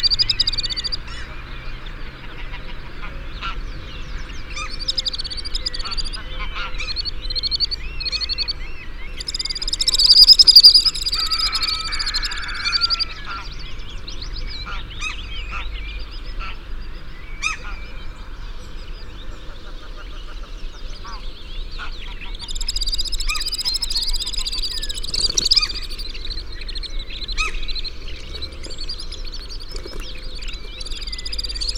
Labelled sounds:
Common Sandpiper (Actitis hypoleucos)